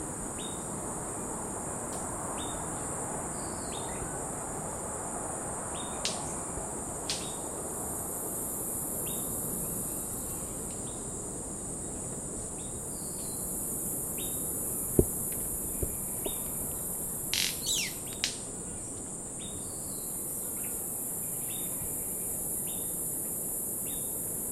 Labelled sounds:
Orange-collared Manakin (Manacus aurantiacus)